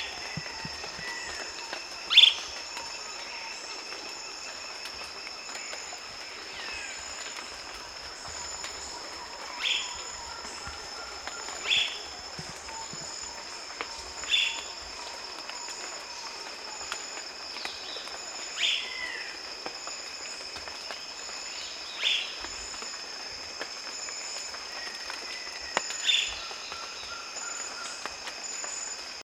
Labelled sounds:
Ash-throated Gnateater (Conopophaga peruviana)
- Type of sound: call